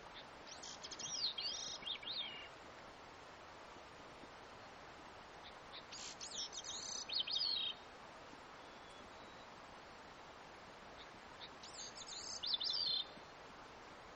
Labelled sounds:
Grey-cheeked Thrush (Catharus minimus)
- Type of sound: song